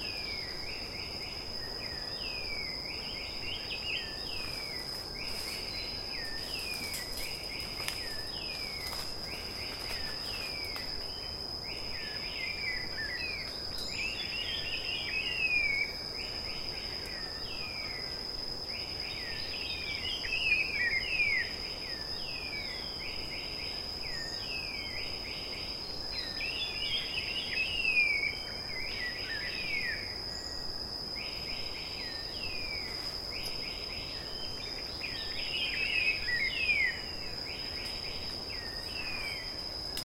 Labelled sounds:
Honeyguide Greenbul (Baeopogon indicator)
- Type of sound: song